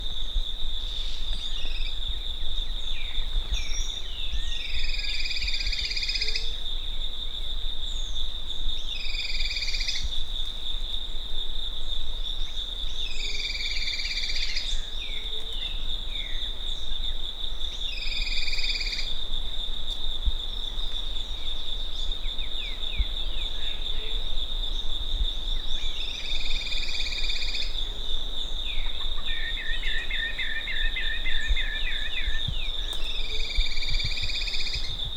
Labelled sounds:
White-throated Spadebill (Platyrinchus mystaceus)
- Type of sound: song
- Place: Bandeira, Minas Gerais, Brazil
- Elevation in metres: 400
- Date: 2016-09-19 05:30